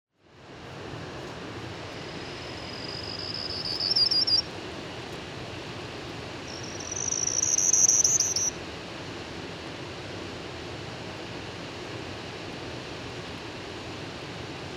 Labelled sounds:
Plumbeous Water Redstart (Phoenicurus fuliginosus)
- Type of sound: song
- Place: Lidder Valley, upstream from Lidderwat, right bank, Jammu and Kashmir, India
- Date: 2019-06-22 6:46